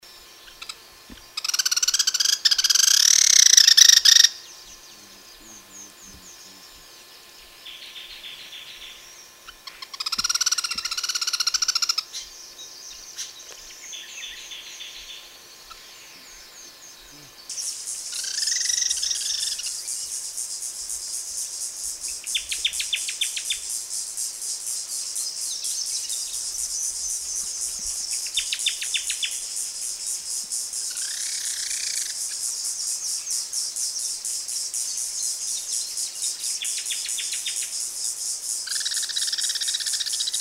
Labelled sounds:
Thamnornis (Thamnornis chloropetoides)
- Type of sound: song
- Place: Parc Mosa, Ifaty, Toliara, Madagascar
- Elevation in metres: 20
- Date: 2013-12-27 10:00